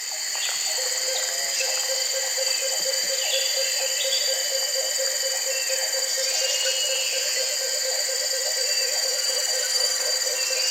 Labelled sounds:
Red-crowned Barbet (Psilopogon rafflesii)
- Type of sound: song
- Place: Johor, Panti Forest Reserve, Malaysia
- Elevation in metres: 10
- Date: 2018-09-30 10:30